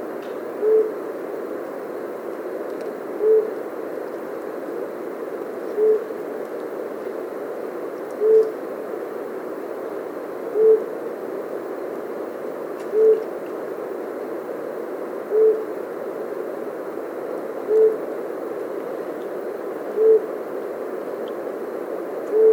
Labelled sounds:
Flammulated Owl (Psiloscops flammeolus)
- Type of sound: call